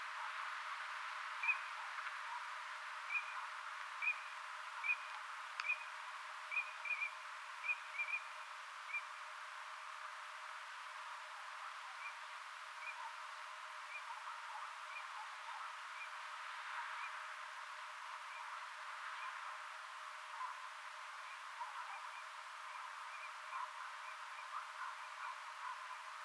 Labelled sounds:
Eurasian Teal (Anas crecca)
- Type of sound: nocturnal flight call
- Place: Osona (near Prats de Lluçanès), Barcelona, Catalunya, Spain
- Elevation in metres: 700
- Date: 2022-04-04 23:58